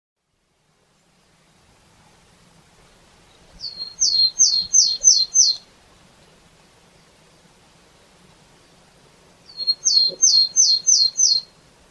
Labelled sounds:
Willow Tit (Poecile montanus)
- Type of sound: song
- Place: Bunay, Koprivshtitsa, Sofia Province, Bulgaria
- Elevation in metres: 1400
- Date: 2017-05-31 15:41